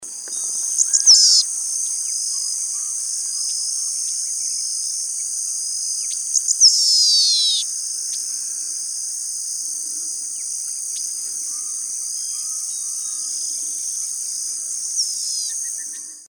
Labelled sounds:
Yellowish Pipit (Anthus lutescens)
- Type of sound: song
- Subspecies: lutescens
- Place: Aquidauana, MS. Fazenda Aguapé, Brazil
- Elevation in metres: 128
- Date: 2004-07-15 07:54
- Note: Same bird